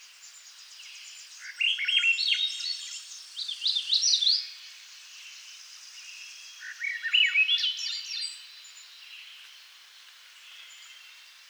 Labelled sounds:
Magnolia Warbler (Setophaga magnolia)
- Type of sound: song